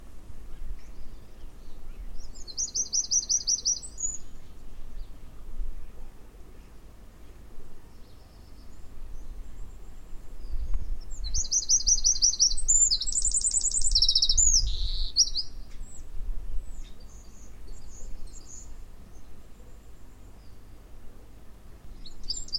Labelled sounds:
Eurasian Wren (Troglodytes troglodytes)
- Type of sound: song
- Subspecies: hebridensis
- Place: at The Square, Na h-Eileanan an Iar, Scotland, United Kingdom
- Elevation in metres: 10
- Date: 2015-04-16 08:00
- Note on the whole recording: Song from a Hebridean Wren (T t hebridensis) recorded at Castle Bay, Barra, Outer Hebrides. As is typical for Wrens proclaiming territorial rights, this singer sang from a variety of prominent positions that, presumably, marked out its territory. Each time it sang it stuck to a similar theme but as it shifted around it slightly changed the mix of trills. Basically, you could say that it sang one composition at A, a slightly different composition at B, another at C (and so on). Because Hebridean Wren is stated to utter just one or two trills, I decided to count the number of 'trills-per-phrase'. I discovered that the number of trills often was around three, four or (less often) five. This clip contains a segment of song whose 'trill count' per phrase is as follows. First phrase: 1 trill 0:01 (note that this first trill was probably aborted - a frequent occurrence when a bird is edgy); second phrase 0:10, 3 trills; third phrase 0:21, 5 trills; fourth phrase 0:32, 4 trills; fifth phrase 0:42, 3 trills; sixth phrase 0:51, 4 trills. A full account of the vocalisations of Hebridean Wren versus Wren is here: XC347739